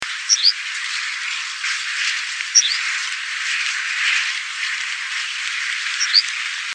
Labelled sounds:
Malindi Pipit (Anthus melindae)
- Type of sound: call
- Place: Gongoni, Kenya
- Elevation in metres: 10
- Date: 2009-07-04
- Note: A few Malindi Pipits were positively identified, but not 100% certain which bird was vocalizing. Did not find any reference material for this species. ID confirmation wanted